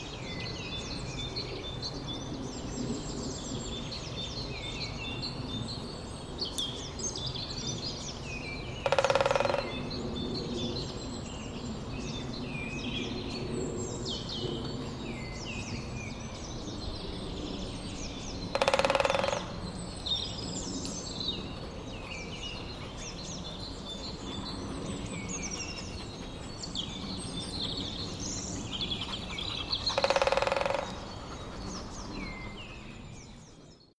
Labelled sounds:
Great Spotted Woodpecker (Dendrocopos major)
- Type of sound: drumming